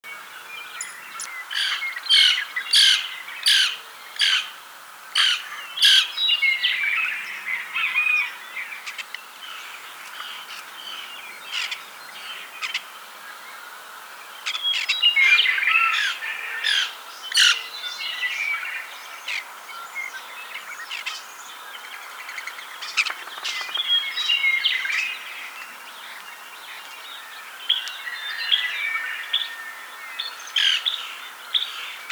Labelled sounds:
Lewis's Woodpecker (Melanerpes lewis)
- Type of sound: call
- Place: Orchard City, Delta County, Colorado, United States
- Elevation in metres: 1700
- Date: 2015-04-22 08:10
- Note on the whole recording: Two or three birds calling on this track. Same individuals as on XC361848, XC361849